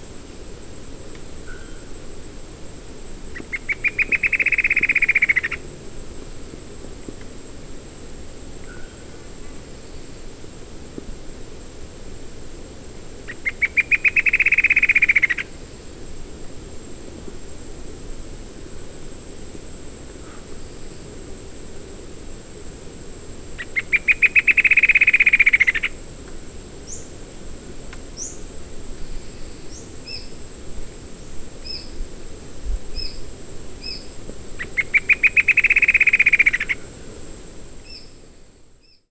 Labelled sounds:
Bahia Antwren (Herpsilochmus pileatus)
- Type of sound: song